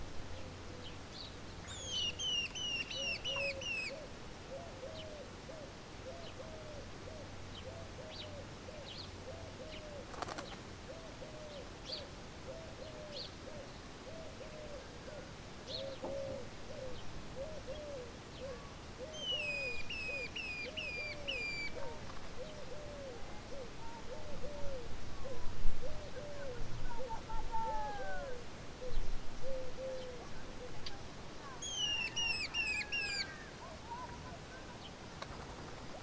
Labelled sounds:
Fulvous Babbler (Argya fulva)
- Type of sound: call
- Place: Hassilabied, Errachidia Province, Drâa-Tafilalet, Morocco
- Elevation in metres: 750
- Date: 2022-04-22 09:00